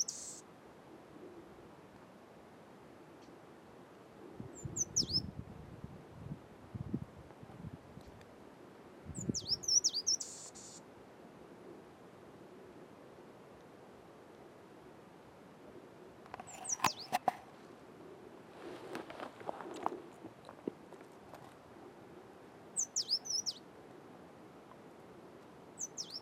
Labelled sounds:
Fairy Flycatcher (Stenostira scita)
- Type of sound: song